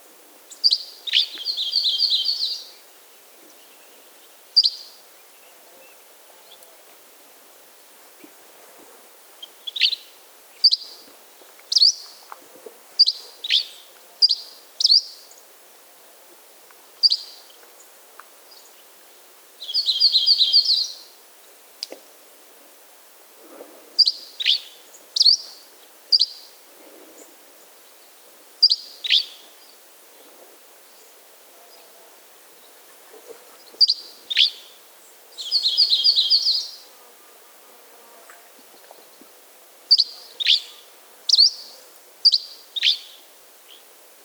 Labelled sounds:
American Dusky Flycatcher (Empidonax oberholseri)
- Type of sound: song